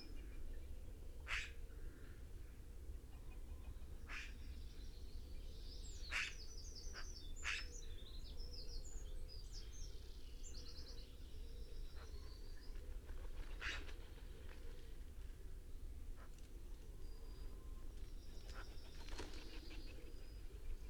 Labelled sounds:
Eurasian Magpie (Pica pica)